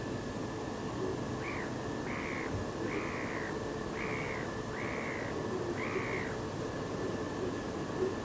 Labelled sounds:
Black-headed Gull (Chroicocephalus ridibundus)
- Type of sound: call, flight call, nocturnal flight call
- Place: Great Britain (near Scopwick), Lincolnshire, England, United Kingdom
- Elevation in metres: 20
- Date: 2021-02-22 21:47
- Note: Recorder runs all night in garden in rural Lincolnshire. No modification to recording but 300Hz low-cut filter set on recorder